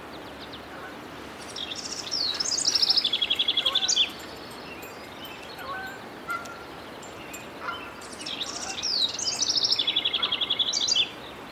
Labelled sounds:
House Wren (Troglodytes aedon)
- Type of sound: song